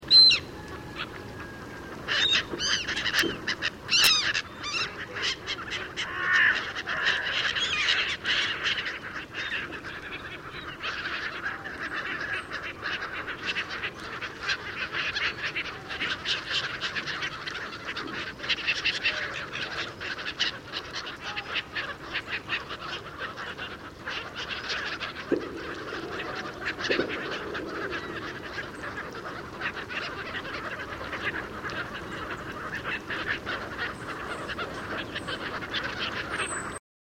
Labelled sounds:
Black-headed Gull (Chroicocephalus ridibundus)
- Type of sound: flight call
- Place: Birieux, Ain, Auvergne-Rhône-Alpes, France
- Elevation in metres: 280
- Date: 2020-09-20 09:00